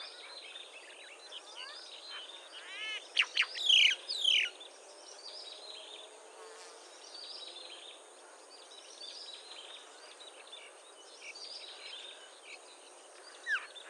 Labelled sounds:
Crested Myna (Acridotheres cristatellus)
- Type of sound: call